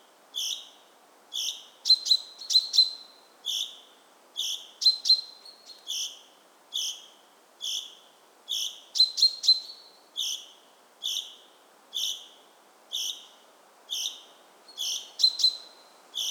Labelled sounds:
Common Chaffinch (Fringilla coelebs)